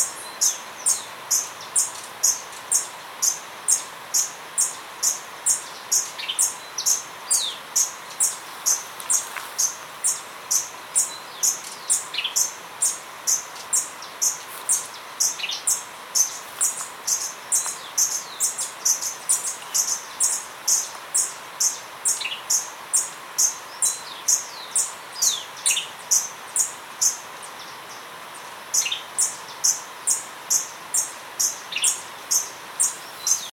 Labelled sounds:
Lesser Violetear (Colibri cyanotus)
- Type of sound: song